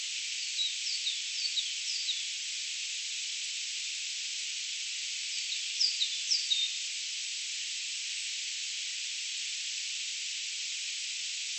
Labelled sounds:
Coal Tit (Periparus ater)
- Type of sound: song
- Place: Augsburg, Haunstetten-Ost, Siebentischwald, Germany
- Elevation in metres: 500
- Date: 2015-12-31 09:00